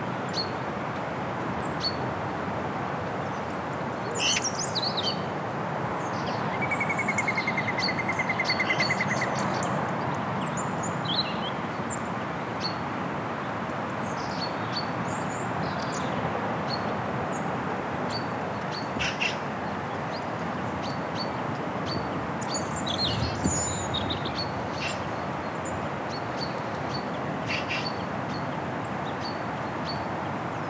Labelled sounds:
Common Chaffinch (Fringilla coelebs)
- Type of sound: song